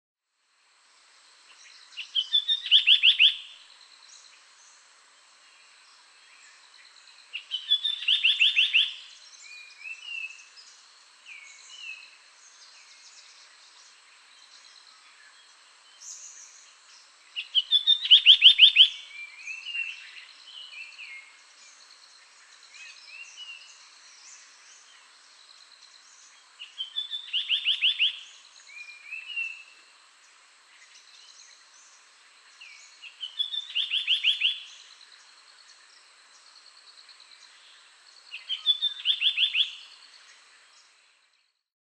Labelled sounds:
Black-headed Cuckooshrike (Lalage melanoptera)
- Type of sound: song
- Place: Chinnar Wildlife Sanctuary--Chinnar, Tiruppur County, Tamil Nadu, India
- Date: 2017-04-16 8:00